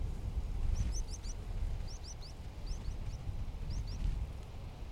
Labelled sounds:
European Rock Pipit (Anthus petrosus)
- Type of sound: call
- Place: Ireland (near Ballycotton), Cork, County Cork, Ireland
- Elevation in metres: 20
- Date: 2020-06-18 09:30